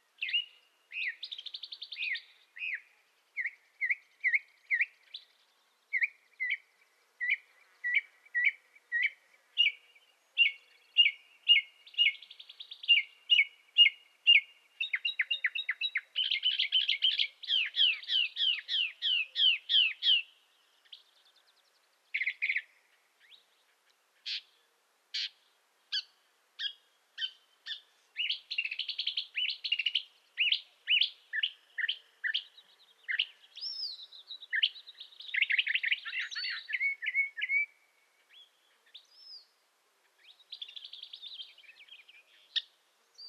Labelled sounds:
Northern Mockingbird (Mimus polyglottos)
- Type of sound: song